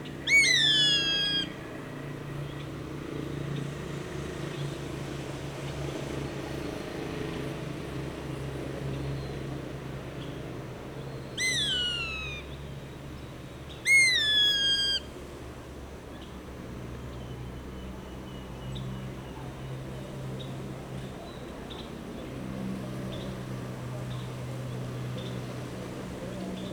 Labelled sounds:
Grey Hawk (Buteo plagiatus)